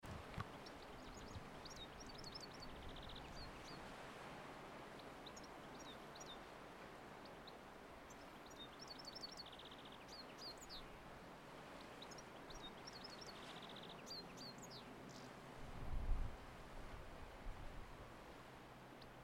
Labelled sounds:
European Goldfinch (Carduelis carduelis)
- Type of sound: song
- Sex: male
- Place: Cromarty Mains, Highland, Scotland, United Kingdom
- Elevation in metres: 30
- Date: 2014-05-07 15:00
- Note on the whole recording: Goldfinch singing amongst gorse beside path down to shore, waves, wind noise and a RAF Rescue helicopter in background. No editing or filtering carried out. using Zoom H2n. Recorded on south facing cliff path amongst gorse while a bit windy and waves coming onto rocky shore